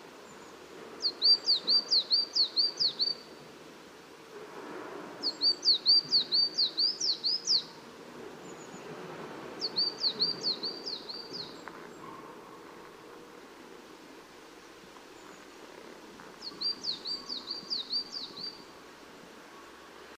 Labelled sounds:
Coal Tit (Periparus ater)
- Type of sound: song